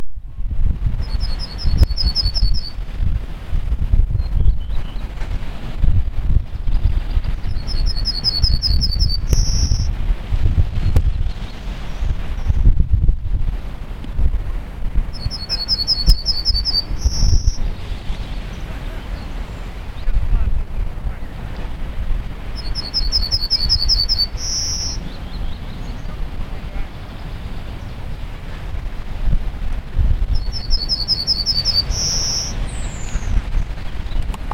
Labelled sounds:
Yellowhammer (Emberiza citrinella)
- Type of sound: song
- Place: Palangos miesto savivaldybė (near Palanga), Palangos miesto savivaldybė, Klaipėda County, Lithuania
- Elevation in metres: 0
- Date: 2014-06-03 18:00